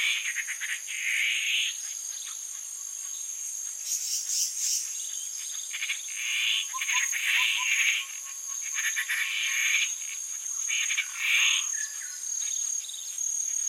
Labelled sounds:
Fluffy-backed Tit-Babbler (Macronus ptilosus)